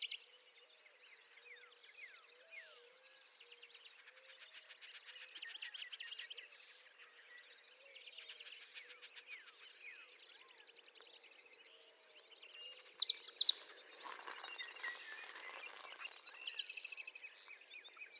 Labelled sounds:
Botteri's Sparrow (Peucaea botterii)
- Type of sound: song